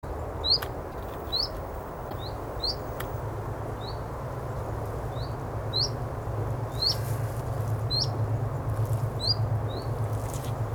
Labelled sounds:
Common Chiffchaff (Phylloscopus collybita)
- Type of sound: call
- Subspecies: abietinus
- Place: Cheboksary, gorod Cheboksary, Республика Чувашская - Чувашия, Russian Federation
- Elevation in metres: 190
- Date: 2013-10-07 08:30